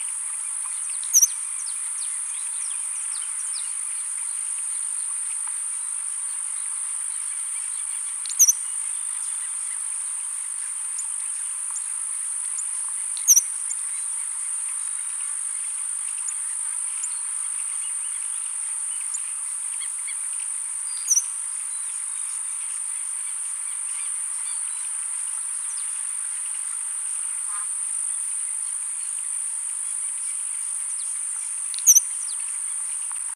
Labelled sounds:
White-headed Marsh Tyrant (Arundinicola leucocephala)
- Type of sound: song